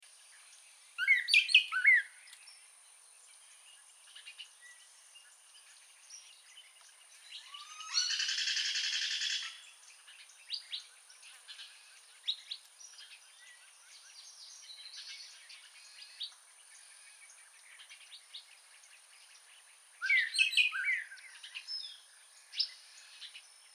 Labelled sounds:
Curve-billed Thrasher (Toxostoma curvirostre)
- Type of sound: call, song
- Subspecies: celsum
- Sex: male, uncertain
- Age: adult, uncertain
- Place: San Bernardino National Wildlife Refuge, Cochise County, Arizona, United States
- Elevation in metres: 1100
- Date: 2020-07-03 11:59
- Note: two short, liquid songs from medium height in a cottonwood; calls, not noted at the time, apparently from a different bird, the middle note so faint not easily seen/heard